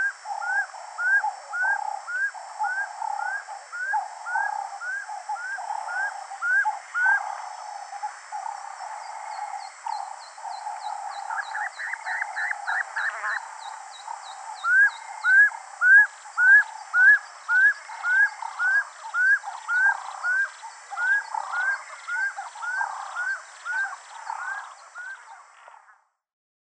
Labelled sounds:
Common Scimitarbill (Rhinopomastus cyanomelas)
- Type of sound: song